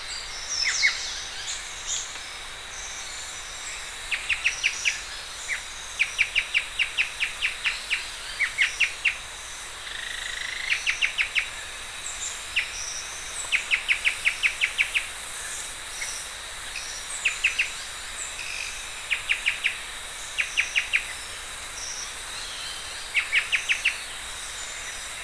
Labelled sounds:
Rufous-margined Antwren (Herpsilochmus rufimarginatus)
- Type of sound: call